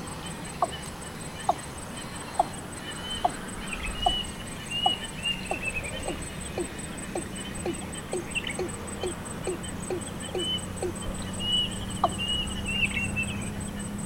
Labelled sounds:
Watercock (Gallicrex cinerea)
- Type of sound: call